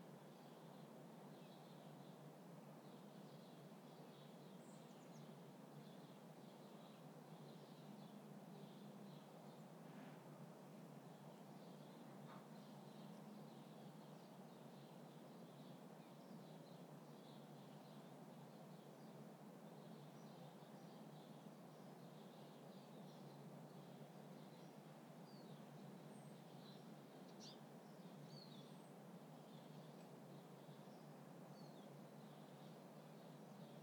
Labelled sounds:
Common Chaffinch (Fringilla coelebs)
- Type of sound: call